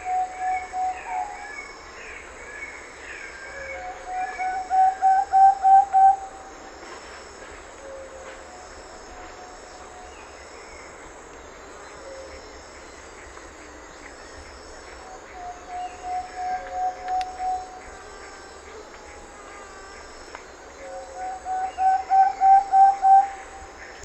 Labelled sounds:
Thrush-like Antpitta (Myrmothera campanisona)
- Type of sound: song